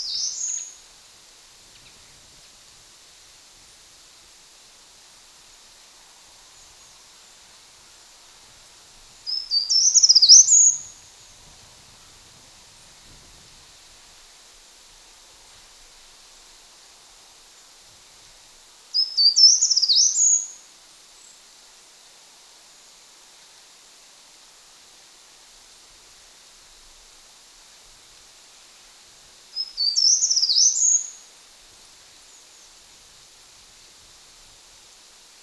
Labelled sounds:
Short-toed Treecreeper (Certhia brachydactyla)
- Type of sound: song